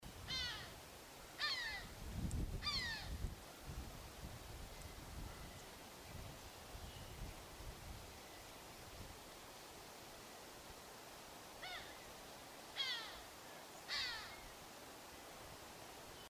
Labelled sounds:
Cooper's Hawk (Accipiter cooperii)
- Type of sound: call
- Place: Draper Twin Lake Park, Oakland County, Michigan, United States
- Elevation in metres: 280
- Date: 2016-03-23 09:00